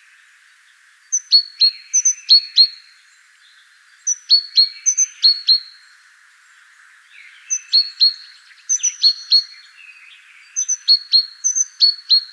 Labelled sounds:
Great Tit (Parus major)
- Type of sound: call